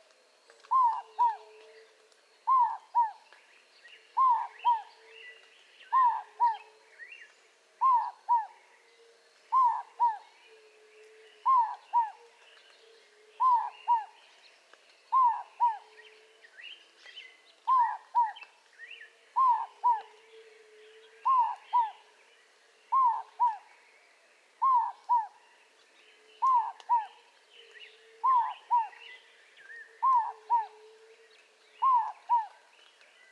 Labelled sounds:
Inca Dove (Columbina inca)
- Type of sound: song